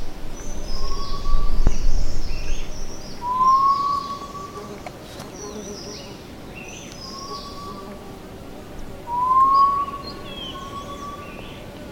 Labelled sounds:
Hill Partridge (Arborophila torqueola)
- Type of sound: call